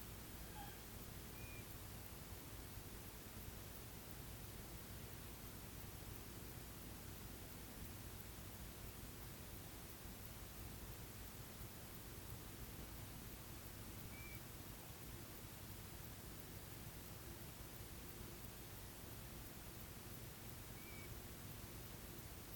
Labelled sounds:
European Golden Plover (Pluvialis apricaria)
- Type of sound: nocturnal flight call
- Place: Great Britain (near Dunfermline), Fife, Scotland, United Kingdom
- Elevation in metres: 80
- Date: 2021-04-19 03:57